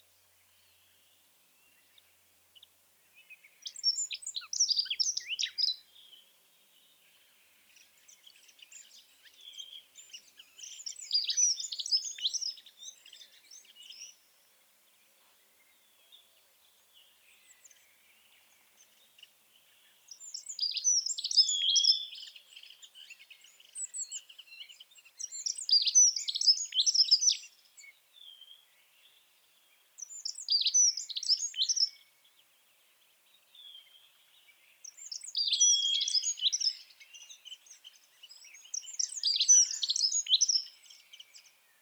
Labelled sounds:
Dunnock (Prunella modularis)
- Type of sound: song